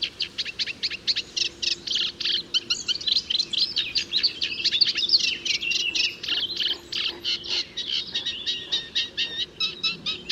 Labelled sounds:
Eurasian Reed Warbler (Acrocephalus scirpaceus)
- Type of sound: song